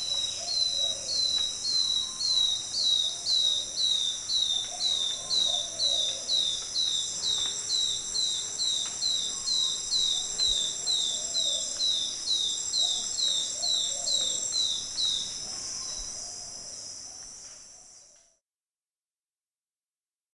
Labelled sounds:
Rufous-bellied Antwren (Isleria guttata)
- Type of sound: song